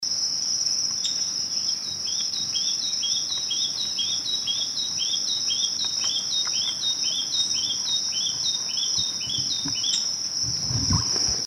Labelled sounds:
Olivaceous Greenlet (Hylophilus olivaceus)
- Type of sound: song
- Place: Napo: 3 km NW Guagua Sumaco, Ecuador
- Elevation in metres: 1260
- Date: 1996-08-26